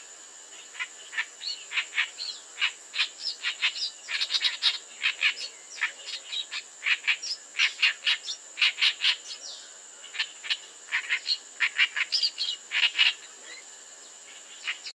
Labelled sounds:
Oriental Reed Warbler (Acrocephalus orientalis)
- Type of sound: subsong